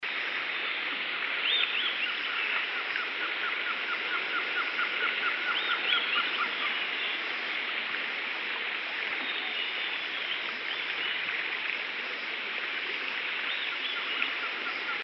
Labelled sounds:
Yungas Tyrannulet (Phyllomyias weedeni)
- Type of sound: song
- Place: Rio Cuchichá, Parque Estadual Chandless, Manoel Urbano, Acre, Brazil
- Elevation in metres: 190
- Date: 2008-02-24 8:40
- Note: DCB 609-5, first records in Brazil